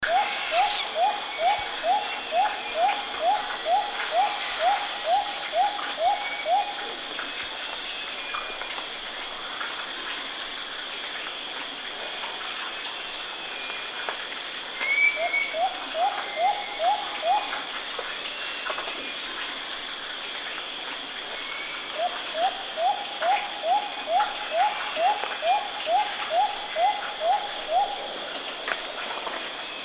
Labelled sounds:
Amboyna Cuckoo-Dove (Macropygia amboinensis)
- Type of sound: song
- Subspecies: cinereiceps
- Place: Keki Lodge area, Madang Province, Papua New Guinea
- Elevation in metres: 850
- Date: 2015-08-02 08:40